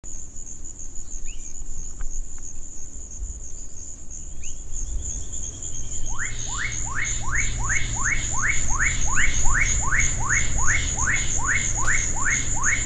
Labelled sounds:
Black-capped Donacobius (Donacobius atricapilla)
- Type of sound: alarm call, call, song
- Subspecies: atricapilla
- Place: Complexo do Belmont, Porto Velho, Rondônia, Brazil
- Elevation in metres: 100
- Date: 2015-10-10 14:28